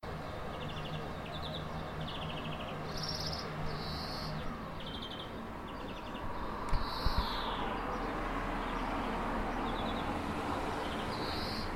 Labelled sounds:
European Greenfinch (Chloris chloris)
- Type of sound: song
- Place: Tarragonès (near Cambrils), Tarragona, Catalunya, Spain
- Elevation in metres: 30
- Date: 2020-05-23 08:00